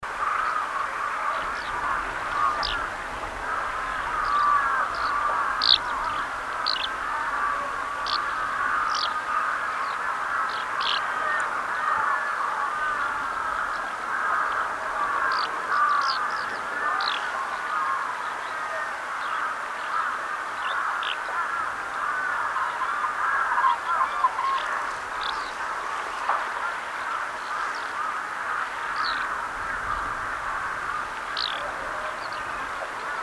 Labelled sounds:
Oriental Skylark (Alauda gulgula)
- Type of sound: flight call
- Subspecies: vernayi
- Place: Phobjika Valley, Wangdu Phodrang, Bhutan
- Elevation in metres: 2900
- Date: 2019-11-10 17:25